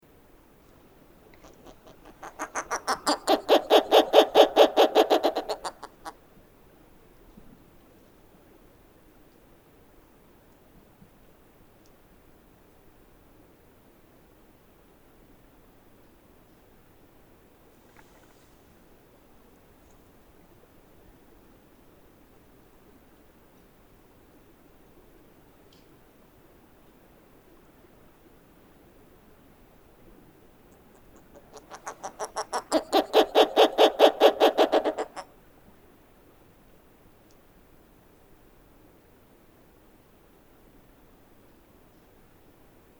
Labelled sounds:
Rufous-legged Owl (Strix rufipes)
- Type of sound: song
- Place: Reserva Nacional Altos de Lircay, VII Region., Chile
- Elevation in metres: 1400
- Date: 2011-11-09 20:30
- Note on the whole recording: song from a presumed male bird in response to playback